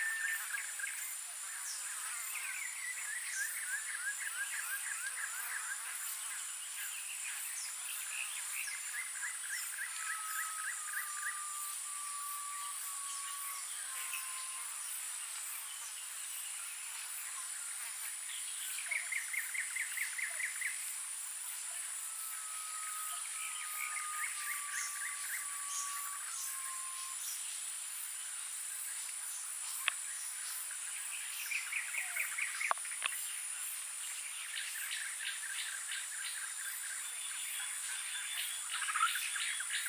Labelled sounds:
Blue-shouldered Robin-Chat (Cossypha cyanocampter)
- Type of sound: call
- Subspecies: cyanocampter
- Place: Kakum National Park, Ghana
- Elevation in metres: 170
- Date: 2018-04-27 08:00
- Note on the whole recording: Slow, low whistle song repeated after lengthy pauses. Single individual in dense brushes, with very poor looks at it, moving about 8 meters away. Song is similar to XC53888 recording